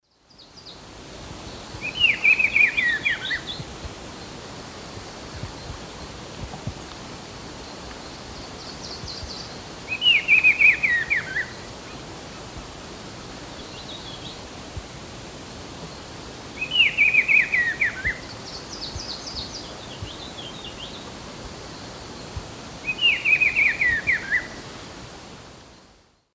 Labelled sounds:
Black-billed Peppershrike (Cyclarhis nigrirostris)
- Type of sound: song
- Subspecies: nigrirostris
- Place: Napo: 'Cabañas San Isidro', 1-2 km SW Cosanga, Ecuador
- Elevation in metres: 2050